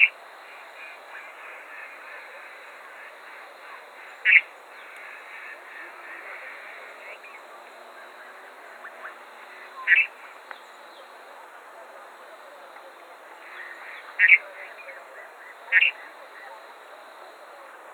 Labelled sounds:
Red-vented Bulbul (Pycnonotus cafer)